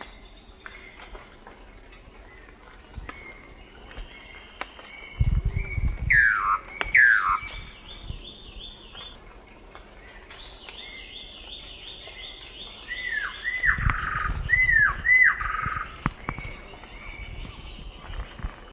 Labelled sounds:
Coraya Wren (Pheugopedius coraya)
- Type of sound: sub-song and call notes